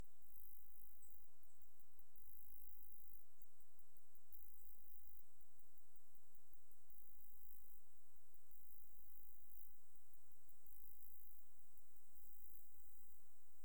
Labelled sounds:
Caribbean meadow katydid (Conocephalus cinereus)
- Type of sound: calling song
- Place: Lesser Antilles: Bonaire, Kralendijk, Waterzuivering, S. Kaminda Lagun, Netherlands
- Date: 2022-11-25 11:11